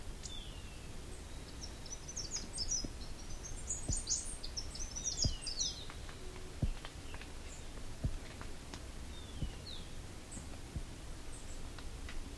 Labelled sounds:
Grey-throated Warbler (Myiothlypis cinereicollis)
- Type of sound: song
- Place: Ocaña, Agua de la Virgen, Cerro de la virgen, Norte de Santander, Colombia
- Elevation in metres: 1600
- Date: 2005-07-28 6:10